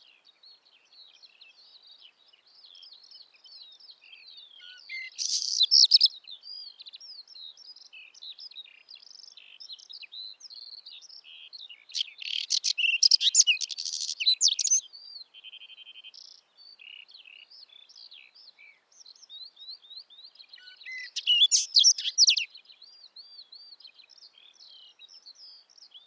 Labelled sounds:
Whinchat (Saxicola rubetra)
- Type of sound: song